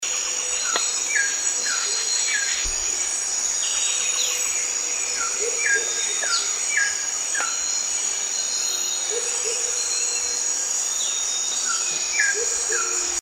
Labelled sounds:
Black-cheeked Ant Tanager (Habia atrimaxillaris)
- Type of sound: song
- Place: Bosque del Rio Tigre Lodge, Osa Peninsula, Costa Rica
- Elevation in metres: 130
- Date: 2014-01-20 07:00